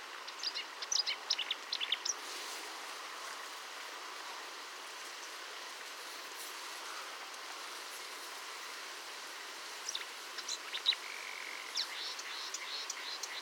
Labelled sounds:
Marsh Warbler (Acrocephalus palustris)